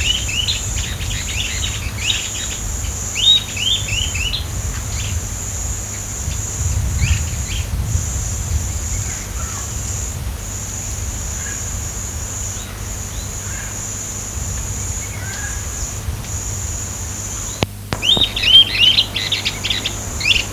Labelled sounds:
Yungas Tyrannulet (Phyllomyias weedeni)
- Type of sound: song